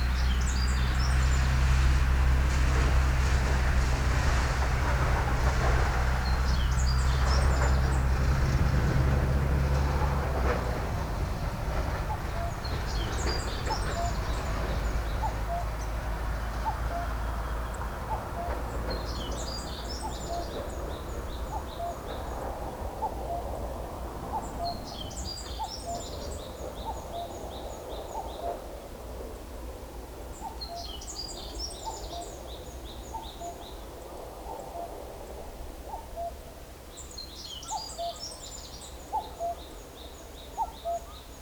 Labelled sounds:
Black-faced Bunting (Emberiza spodocephala)
- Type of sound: song